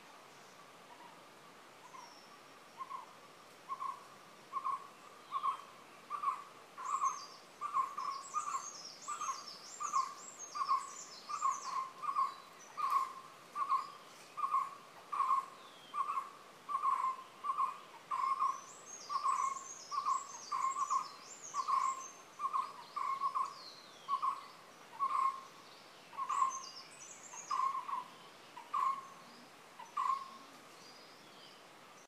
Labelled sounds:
White-cheeked Barbet (Psilopogon viridis)
- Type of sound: call